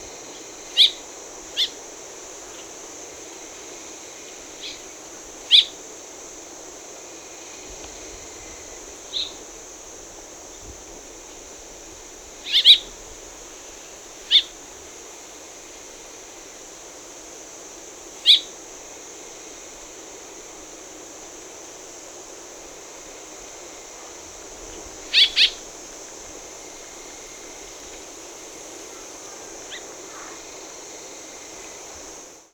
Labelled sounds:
White-breasted Woodswallow (Artamus leucorynchus)
- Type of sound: call